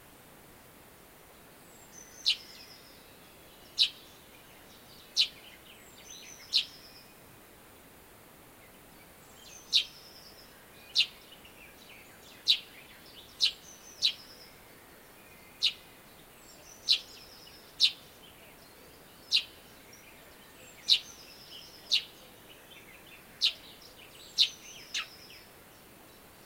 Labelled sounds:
Eurasian Tree Sparrow (Passer montanus)
- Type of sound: call
- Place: Dubrava, Brescki rajon, Brest Region, Belarus
- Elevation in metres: 160
- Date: 2021-06-07 05:14